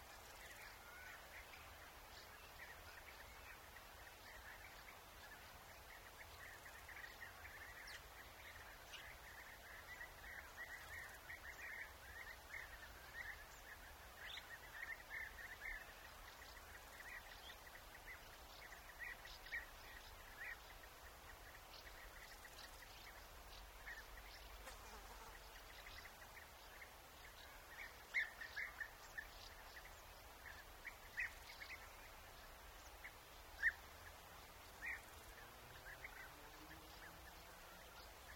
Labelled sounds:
European Bee-eater (Merops apiaster)